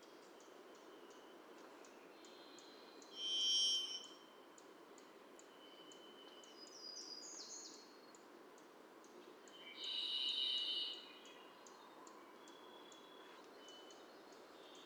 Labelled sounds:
Varied Thrush (Ixoreus naevius)
- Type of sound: song